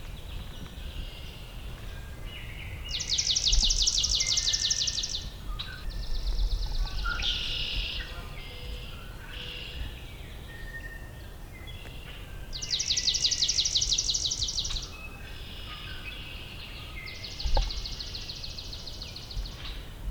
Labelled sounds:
Swamp Sparrow (Melospiza georgiana)
- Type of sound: song
- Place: Au Sable SF - Big Creek Rd, Michigan, United States
- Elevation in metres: 180
- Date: 2018-05-11 11:20
- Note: Natural vocalization from 2 different birds